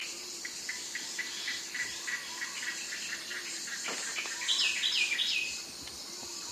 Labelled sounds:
Australasian Darter (Anhinga novaehollandiae)
- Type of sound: call
- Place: Lake Welenas, Welalahu, Manufahi, East Timor
- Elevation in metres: 40
- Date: 2005-06-12 08:00